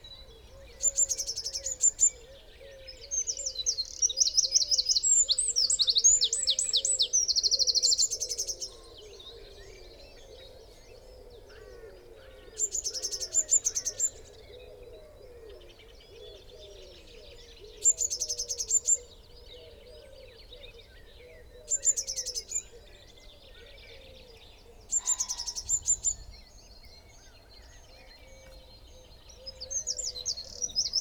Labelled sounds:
Eurasian Wren (Troglodytes troglodytes)
- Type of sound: song